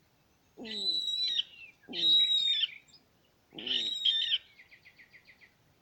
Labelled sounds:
Water Rail (Rallus aquaticus)
- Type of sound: call
- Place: Sémalens, Tarn, Occitanie, France
- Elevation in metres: 160
- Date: 2019-04-21 20:45